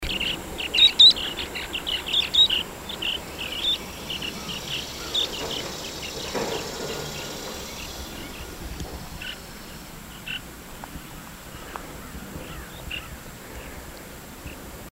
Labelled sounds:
Pectoral Sandpiper (Calidris melanotos)
- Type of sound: flight call
- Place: Rankin Bottoms, White Pine, Tennessee, United States
- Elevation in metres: 300
- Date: 2012-09-04 12:00
- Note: Four birds in flight disappearing into the distance with a Least Sandpiper